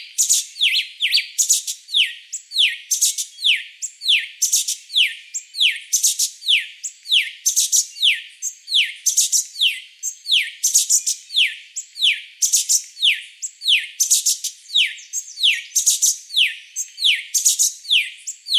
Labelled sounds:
Ochre-breasted Tanager (Chlorothraupis stolzmanni)
- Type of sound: song